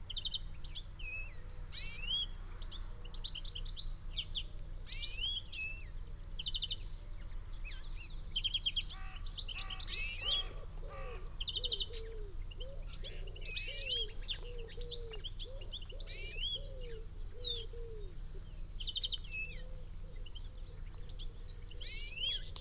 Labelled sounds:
European Goldfinch (Carduelis carduelis)